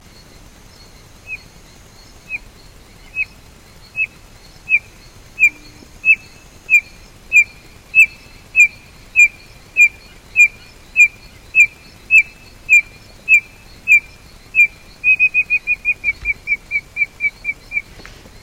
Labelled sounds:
Spotted Nothura (Nothura maculosa)
- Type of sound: song
- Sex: male
- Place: Varjão, Goiás, Brazil
- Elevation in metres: 600
- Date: 2013-10-09 20:00
- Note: Início de noite iluminada pelo clarão da lua - Macho cantando e fêmea responde ( 20:00) . Área com pastagem degradada de cerradão próximo ao Ribeirão Salobra- Varjão, Goiás